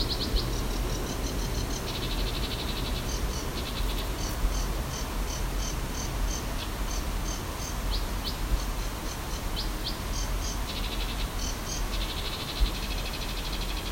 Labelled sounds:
Sedge Warbler (Acrocephalus schoenobaenus)
- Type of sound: song